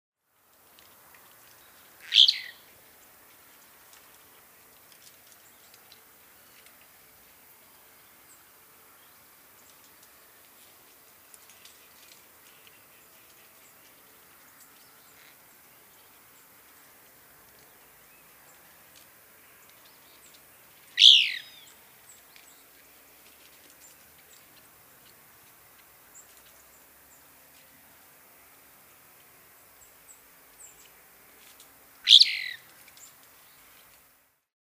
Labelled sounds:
Couch's Kingbird (Tyrannus couchii)
- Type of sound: call
- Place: Santa Ana National Wildlife Refuge, Texas, United States
- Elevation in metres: 30
- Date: 2016-12-20 16:51